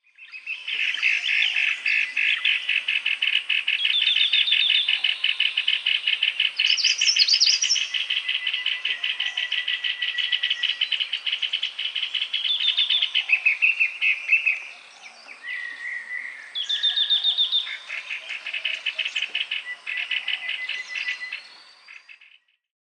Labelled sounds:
Flavescent Bulbul (Pycnonotus flavescens)
- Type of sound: call
- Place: Doi Pha Hom Pok National Park, Fang, Chiang Mai, Thailand
- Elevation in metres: 1700
- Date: 2016-03-03 09:30